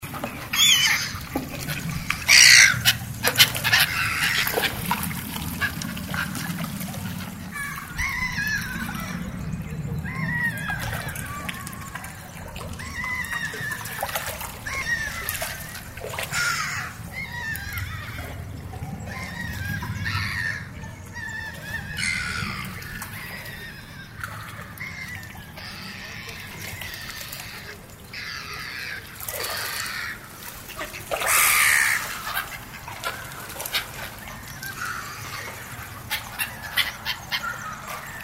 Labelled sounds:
Black-headed Gull (Chroicocephalus ridibundus)
- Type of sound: call
- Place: Iseo, Brescia, Lombardy, Italy
- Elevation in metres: 190
- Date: 2013-12-15 10:00